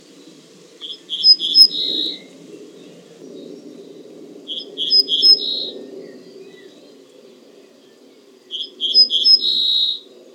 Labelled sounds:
Ortolan Bunting (Emberiza hortulana)
- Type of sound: song
- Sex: male
- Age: adult
- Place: Arrondissement de Confolens (near Souvigné), Charente, Nouvelle-Aquitaine, France
- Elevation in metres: 100
- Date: 2022-05-19 13:00